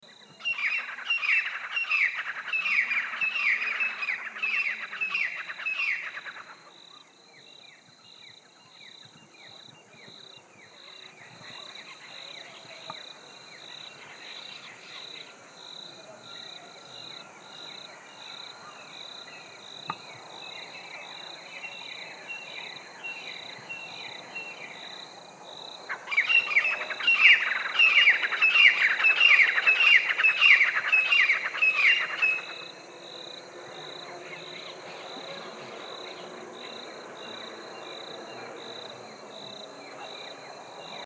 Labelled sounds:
Grey Francolin (Ortygornis pondicerianus)
- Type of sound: call, song
- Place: gir national park gujarat india, India
- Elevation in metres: 160
- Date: 2013-01-28 06:35